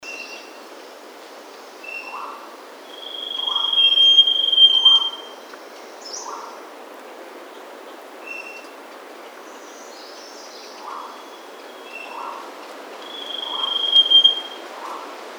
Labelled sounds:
Black-headed Sibia (Heterophasia desgodinsi)
- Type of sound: song
- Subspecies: robinsoni
- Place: Trail to Mt Bidoup peak, Dalat, Vietnam
- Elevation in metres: 1950
- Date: 2014-03-05 11:51